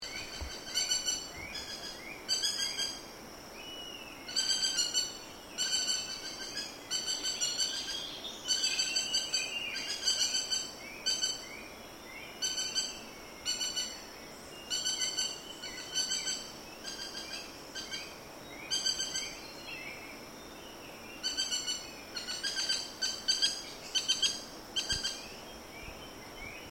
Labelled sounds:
Yellow-faced Flameback (Chrysocolaptes xanthocephalus)
- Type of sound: call
- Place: Negros; Mt. Canlaon, Philippines
- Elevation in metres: 900
- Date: 2010-04-30
- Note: Split by IOC, this is now Yellow-faced Flameback C. xanthocephalus.Previously published on AVoCet as AV10662. Certainty: 100%. ID determined by: not specifically indicated; recordist normally sees birds recorded and indicates if any question. GPS: estimate from Google Earth